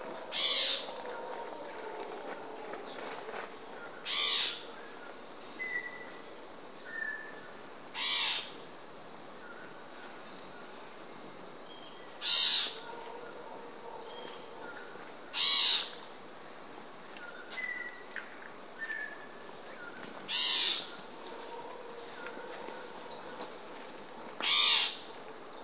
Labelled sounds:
Chestnut-backed Antbird (Poliocrania exsul)
- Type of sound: call
- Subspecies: occidentalis
- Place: Puntarenas, Costa Rica
- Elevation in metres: 260
- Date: 2019-07-25 17:00
- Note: Another individual singing in the background